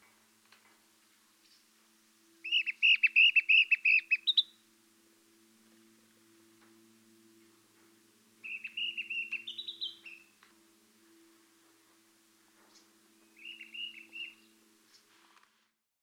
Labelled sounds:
Chestnut-vented Warbler (Curruca subcoerulea)
- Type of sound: song